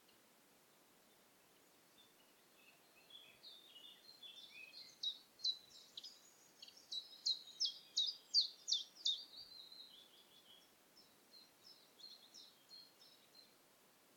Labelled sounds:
Common Chiffchaff (Phylloscopus collybita)
- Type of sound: song